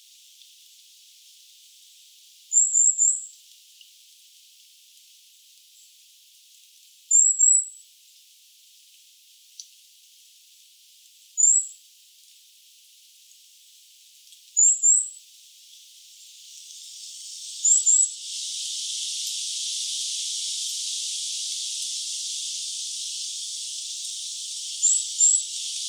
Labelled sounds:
Goldcrest (Regulus regulus)
- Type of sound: call